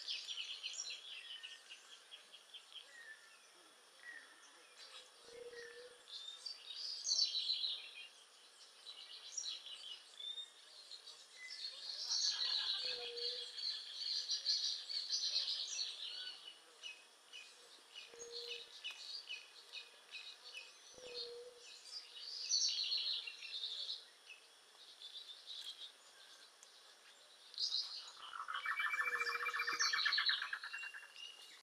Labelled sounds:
Chotoy Spinetail (Schoeniophylax phryganophilus)